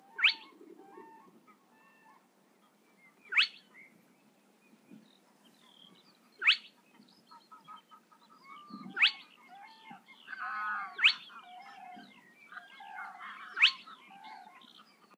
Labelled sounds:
Spotted Crake (Porzana porzana)
- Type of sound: song
- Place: Oder-Spree (near Storkow (Mark)), Brandenburg, Germany
- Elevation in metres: 40
- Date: 2021-04-09 05:25